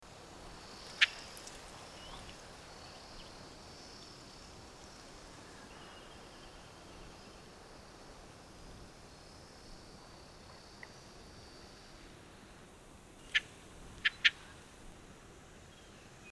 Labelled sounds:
Black-faced Woodswallow (Artamus cinereus)
- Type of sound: call
- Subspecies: normani
- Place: Hurricane Road, Queensland, Australia
- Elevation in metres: 340
- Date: 2015-12-31 14:00
- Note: natural vocalization; quiet calls from one of three birds sitting at the top of a tall snag in open dry woodland